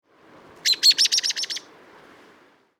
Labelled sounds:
American Robin (Turdus migratorius)
- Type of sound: call
- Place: Nome, Nome Census Area, Alaska, United States
- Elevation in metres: 0
- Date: 2017-06-05 13:09